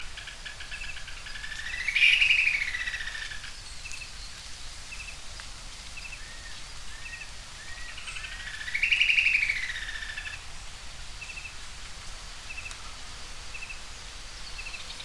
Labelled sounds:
Great Xenops (Megaxenops parnaguae)
- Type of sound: song
- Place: Chapada de Araripe, Ceará, Brazil
- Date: 2004-01-29 08:00
- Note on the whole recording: ID certainty 100%. (Archiv. tape 304 side A track 14 seq. C)